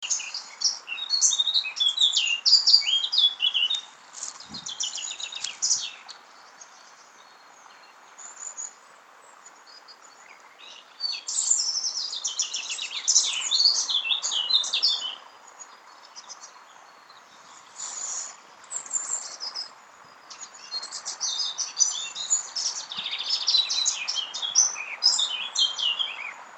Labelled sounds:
Eurasian Blackcap (Sylvia atricapilla)
- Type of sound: song
- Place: Heikkilä, Kirkkonummi, Uusimaa, Finland
- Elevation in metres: 30
- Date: 2014-05-24 11:47